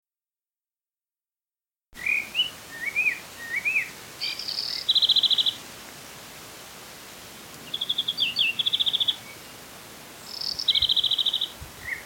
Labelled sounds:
European Greenfinch (Chloris chloris)
- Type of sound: song
- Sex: male
- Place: Almargem (near Tavira), Tavira, Faro, Portugal
- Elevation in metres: 10
- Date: 2018-06-08 20:50